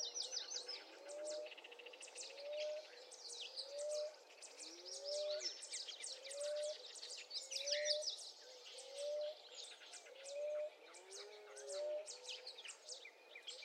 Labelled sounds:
Common Ground Dove (Columbina passerina)
- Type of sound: song